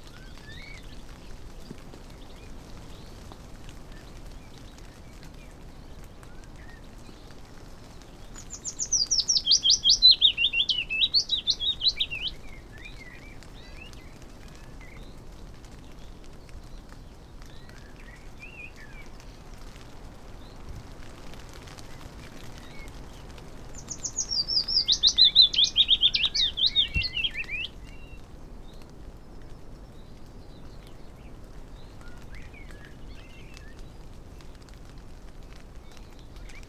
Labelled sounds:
Willow Warbler (Phylloscopus trochilus)
- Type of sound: song